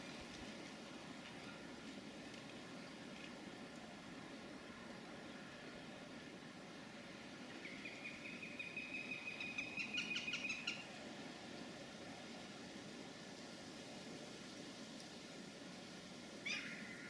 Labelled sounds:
Northern Goshawk (Accipiter gentilis)
- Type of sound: call